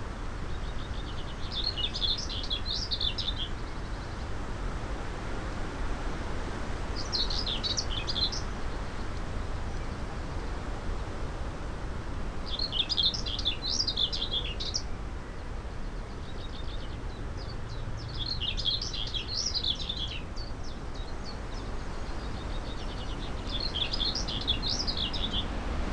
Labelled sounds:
Common Chiffchaff (Phylloscopus collybita)